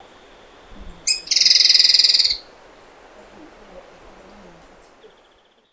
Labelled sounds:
Trilling Tapaculo (Scytalopus parvirostris)
- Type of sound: call
- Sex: female
- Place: Manu National Park (near Pilco Grande), Provincia de Paucartambo, Cuzco, Peru
- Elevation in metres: 2700
- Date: 2021-09-20 15:30